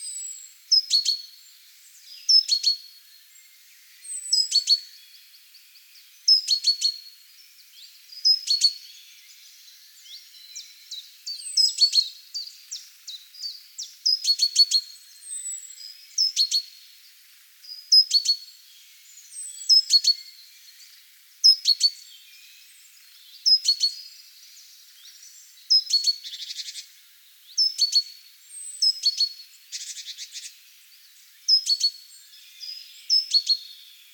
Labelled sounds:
Great Tit (Parus major)
- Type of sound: alarm call